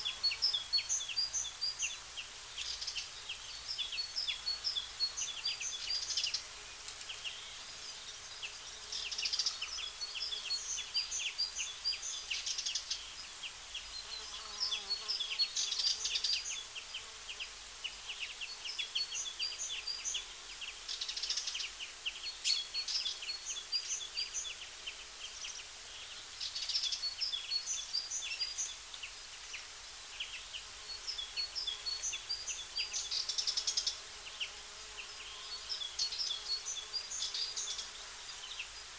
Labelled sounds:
Great Tit (Parus major)